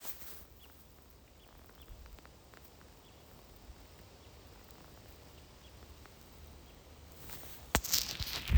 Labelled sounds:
Parrot Crossbill (Loxia pytyopsittacus)
- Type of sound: flight call
- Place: Horten, Vestfold og Telemark, Norway
- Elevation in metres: 30
- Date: 2022-10-19 15:00